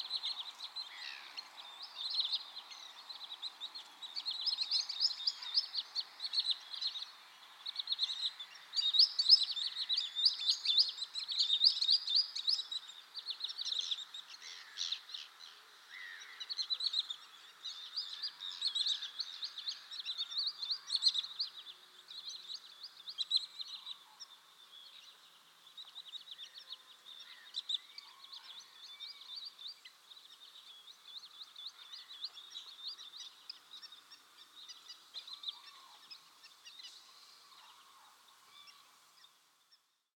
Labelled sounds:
Wood Sandpiper (Tringa glareola)